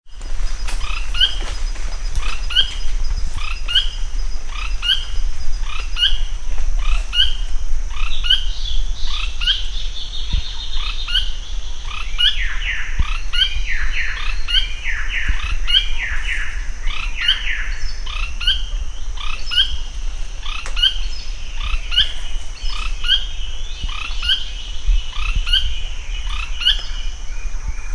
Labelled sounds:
Chestnut-throated Spinetail (Synallaxis cherriei)
- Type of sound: song
- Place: Amazon Manu Lodge, Madre de Dios, Peru
- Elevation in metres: 260
- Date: 2010-08-08 08:00